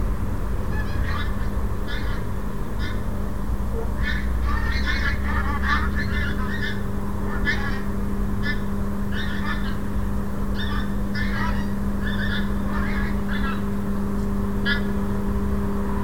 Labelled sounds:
Pink-footed Goose (Anser brachyrhynchus)
- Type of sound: flight call, nocturnal flight call
- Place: Great Britain (near Hunmanby), North Yorkshire, England, United Kingdom
- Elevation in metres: 60
- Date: 2020-12-14 18:28